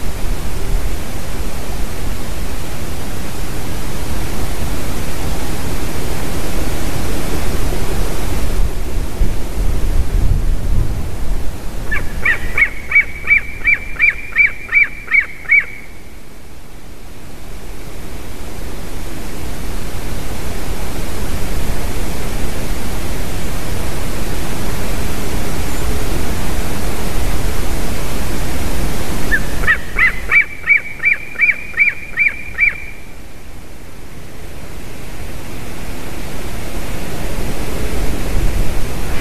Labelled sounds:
White-tailed Eagle (Haliaeetus albicilla)